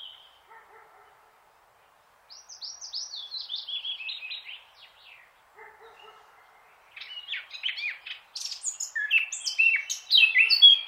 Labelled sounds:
Eurasian Blackcap (Sylvia atricapilla)
- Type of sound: song